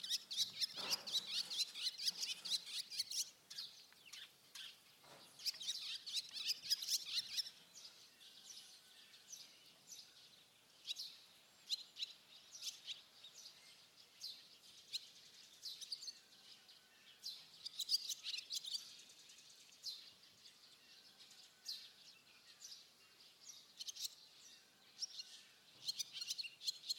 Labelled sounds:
Barn Swallow (Hirundo rustica)
- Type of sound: song
- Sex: male
- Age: adult
- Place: Luojing Water Conservation Forest, Shanghai, China
- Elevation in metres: 0
- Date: 2016-06-22 09:23